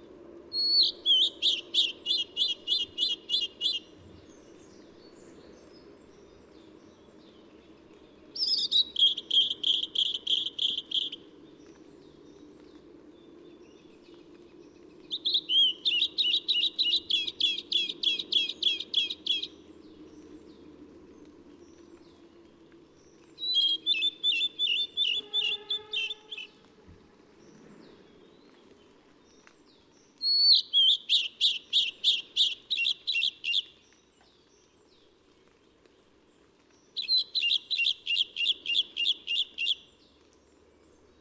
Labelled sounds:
Zappey's Flycatcher (Cyanoptila cumatilis)
- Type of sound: song